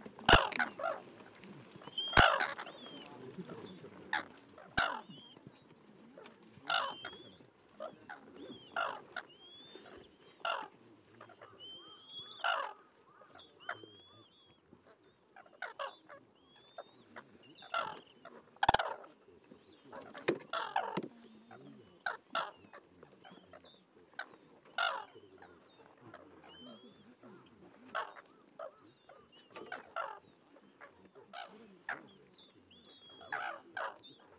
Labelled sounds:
Red-crowned Crane (Grus japonensis)
- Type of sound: call